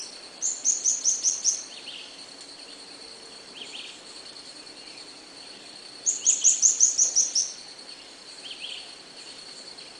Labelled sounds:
Streaked Xenops (Xenops rutilans)
- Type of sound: song
- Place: Vidal Ramos, Santa Catarina, Brazil
- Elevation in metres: 360
- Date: 2011-12-28 08:28